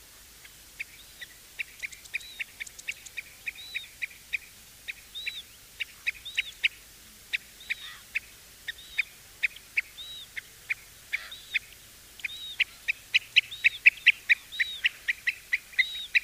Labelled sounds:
Pied Avocet (Recurvirostra avosetta)
- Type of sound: call